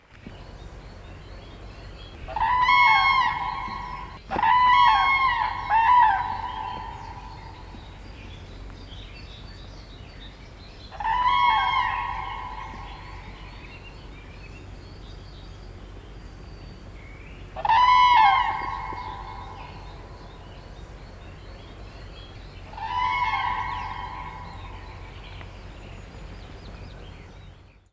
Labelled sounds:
Common Crane (Grus grus)
- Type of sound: call, song
- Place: Berlin, Berlin, Germany
- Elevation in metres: 70
- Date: 2014-03-18 00:00